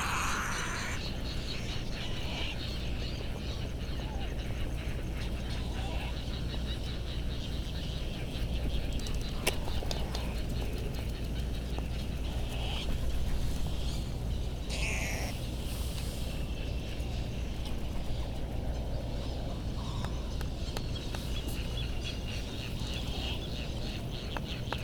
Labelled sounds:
Bonin Petrel (Pterodroma hypoleuca)